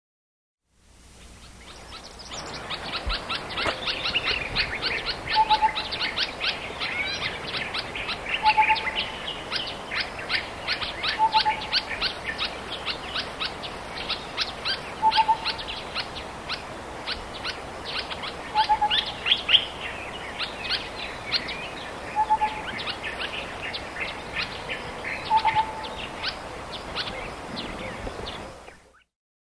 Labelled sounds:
Dark-capped Bulbul (Pycnonotus tricolor)
- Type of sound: call
- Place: Gakawa, Kieni East, Nyeri County, Kenya
- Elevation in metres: 2000
- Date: 1990-11-20 08:30
- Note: Looking for the scolding call throughout the recording. Sounds sunbird-like but I can't find a match. Resolved by James Bradley